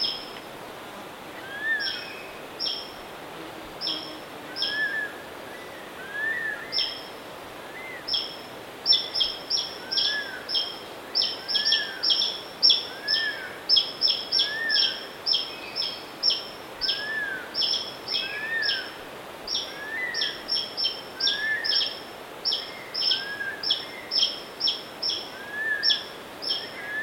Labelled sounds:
Crested Serpent Eagle (Spilornis cheela)
- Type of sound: flight call